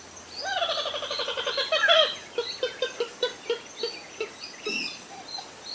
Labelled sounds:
Purple Gallinule (Porphyrio martinica)
- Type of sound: call, song
- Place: Monte Alto, São Paulo, Brazil
- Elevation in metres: 550
- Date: 2022-04-09 11:06